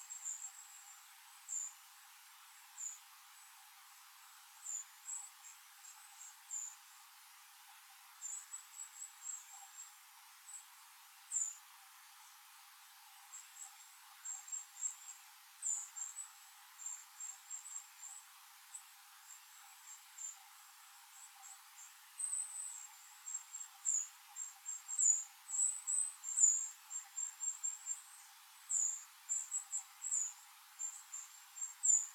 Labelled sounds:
Long-tailed Tit (Aegithalos caudatus)
- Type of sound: call